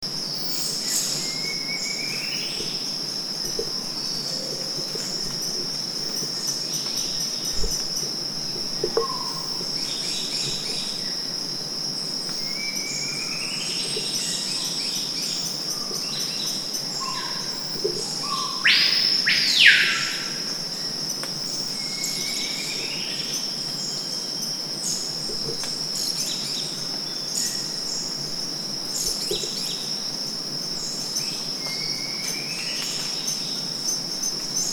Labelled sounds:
Red-billed Scythebill (Campylorhamphus trochilirostris)
- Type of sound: song
- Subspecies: trochilirostris
- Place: RPPN Estação Veracel, Porto Seguro, Bahia, Brazil
- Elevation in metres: 90
- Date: 2015-08-21 07:00